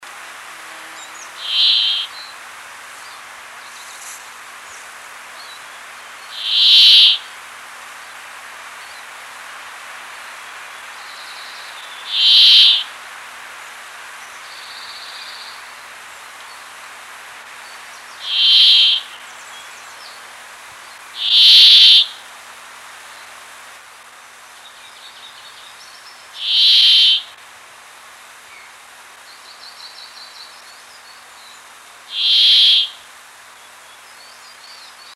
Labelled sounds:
Brambling (Fringilla montifringilla)
- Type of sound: song
- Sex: male
- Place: Barda, Ekhirit-Bulagatsky District, Irkutskaya oblast', Russian Federation
- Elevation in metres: 500
- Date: 1993-05-29 14:00